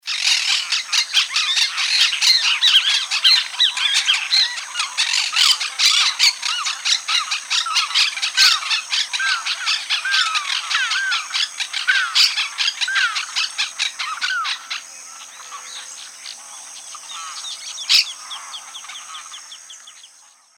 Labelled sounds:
Monk Parakeet (Myiopsitta monachus)
- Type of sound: call
- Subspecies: cotorra
- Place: Transpantaneira south of Pixaim, MT, Brazil
- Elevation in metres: 110
- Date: 2000-09-18 07:00
- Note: Sounds of flock of 6 birds landing in a tree